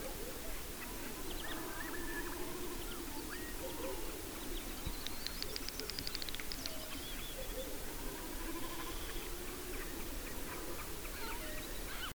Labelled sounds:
Great Snipe (Gallinago media)
- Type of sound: song